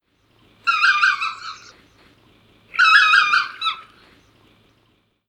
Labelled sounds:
Lesser White-fronted Goose (Anser erythropus)
- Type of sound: call
- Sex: male
- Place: Herrala, Hollola, Finland
- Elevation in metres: 90
- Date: 2016-04-13 07:00